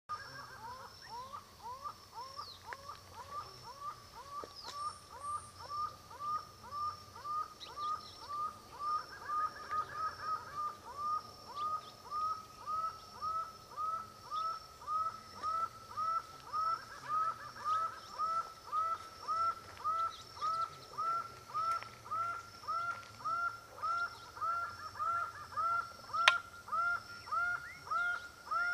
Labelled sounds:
Laughing Falcon (Herpetotheres cachinnans)
- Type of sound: song
- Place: Belize District, Belize
- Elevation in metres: 10
- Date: 2017-01-27 06:00